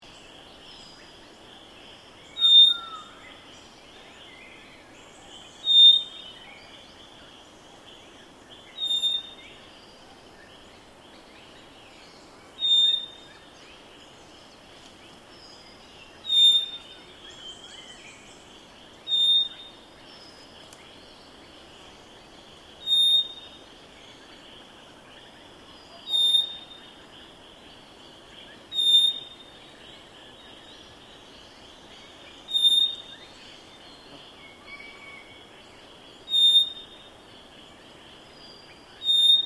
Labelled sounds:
White-vented Whistler (Pachycephala homeyeri)
- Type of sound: call
- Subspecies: winchelli
- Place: Negros; Mt. Canlaon, Philippines
- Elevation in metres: 850
- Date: 2010-05-01
- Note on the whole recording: Previously published on AVoCet as AV10715. Certainty: 100%. ID determined by: not specifically indicated; recordist normally sees birds recorded and indicates if any question. GPS: estimate from Google Earth